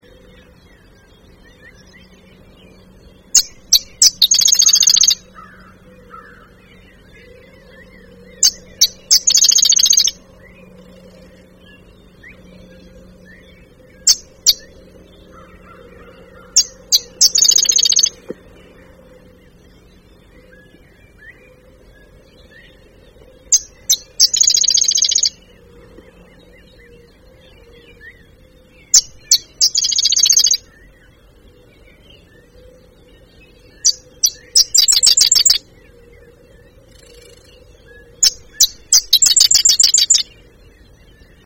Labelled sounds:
Sedge Wren (Cistothorus stellaris)
- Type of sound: song
- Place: Hardin, MO, United States
- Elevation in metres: 250
- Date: 2006-05-27 07:00
- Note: breeding bird singing on territory